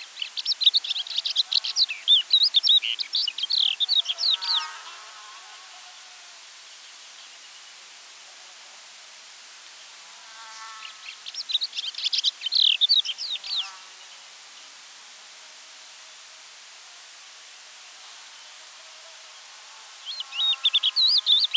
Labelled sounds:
Thekla's Lark (Galerida theklae)